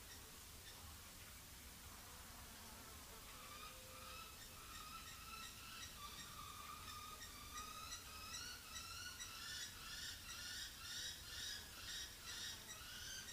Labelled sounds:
Common Kestrel (Falco tinnunculus)